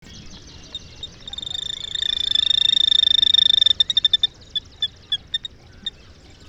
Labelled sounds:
Killdeer (Charadrius vociferus)
- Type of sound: call
- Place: Horicon Marsh, Dodge Co, Wisconsin, United States
- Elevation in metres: 263
- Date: 2009-06-20 05:30
- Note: trill call